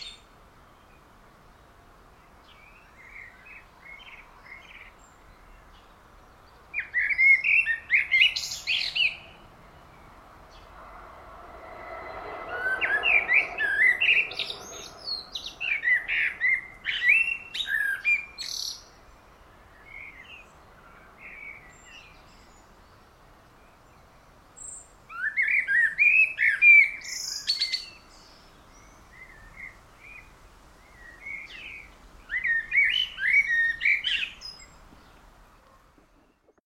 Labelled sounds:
Common Blackbird (Turdus merula)
- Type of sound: song